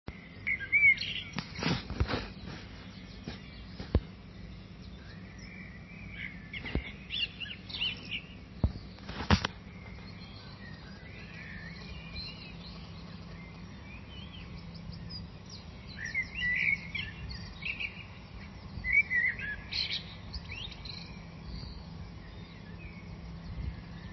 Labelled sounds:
Common Blackbird (Turdus merula)
- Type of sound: dawn song, song
- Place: Great Britain (near Loughborough), Leicestershire, England, United Kingdom
- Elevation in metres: 40
- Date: 2018-05-24 04:30